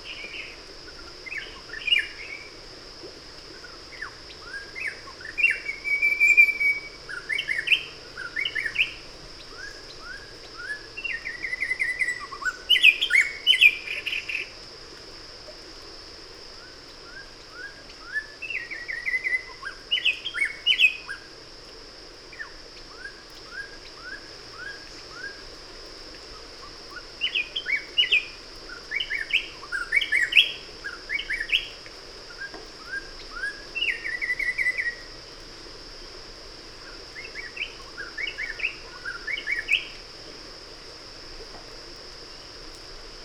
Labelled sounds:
White-browed Robin-Chat (Cossypha heuglini)
- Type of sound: song